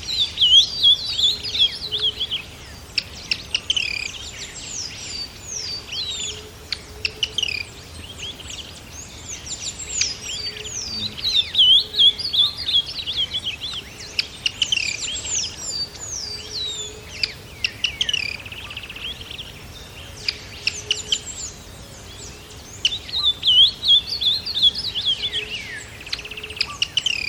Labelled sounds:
Pearly-vented Tody-Tyrant (Hemitriccus margaritaceiventer)
- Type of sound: song